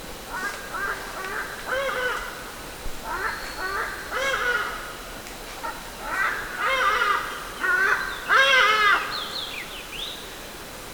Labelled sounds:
Hadada Ibis (Bostrychia hagedash)
- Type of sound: call
- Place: Pemba North, Ngezi Forest edge, Tanzania
- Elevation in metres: 35
- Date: 2021-01-17 05:48